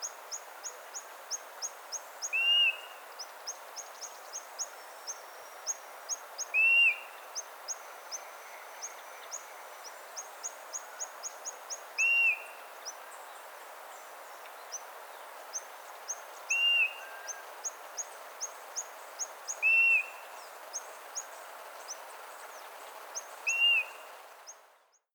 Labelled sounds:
Streak-throated Bush Tyrant (Myiotheretes striaticollis)
- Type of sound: call